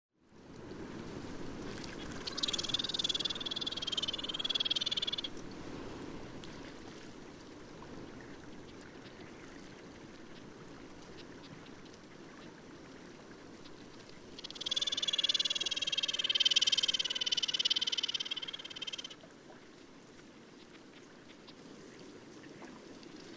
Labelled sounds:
Madagascar Grebe (Tachybaptus pelzelnii)
- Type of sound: song
- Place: Bemanevika, Mahajanga, Madagascar
- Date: 2012-10-06 09:00